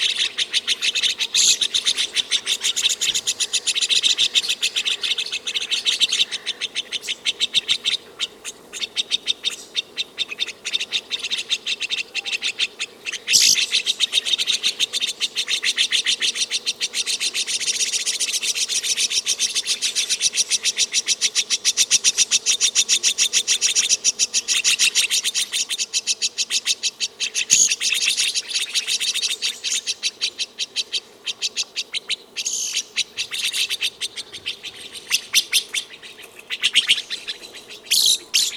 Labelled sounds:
Rosy Starling (Pastor roseus)